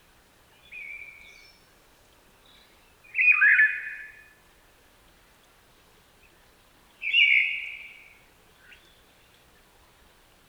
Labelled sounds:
Amami Thrush (Zoothera major)
- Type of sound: song